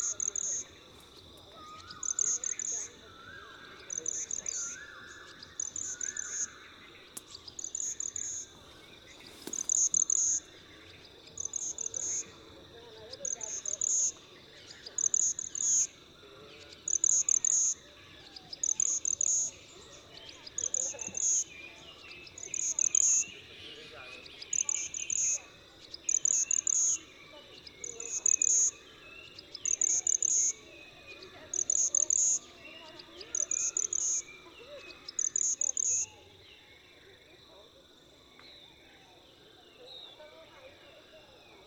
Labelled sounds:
West Himalayan Bush Warbler (Locustella kashmirensis)
- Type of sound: song